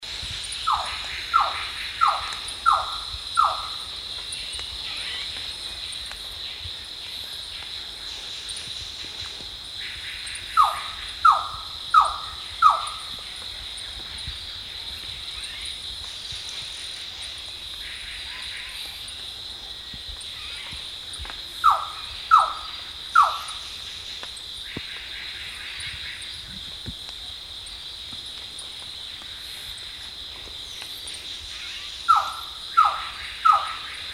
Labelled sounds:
Makira Honeyeater (Meliarchus sclateri)
- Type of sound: call
- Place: Baranaigasi Ridge, Makira, Solomon Islands
- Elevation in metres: 900
- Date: 2006-12-03 05:40
- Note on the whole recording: Not seen. Tape ref. A 257-271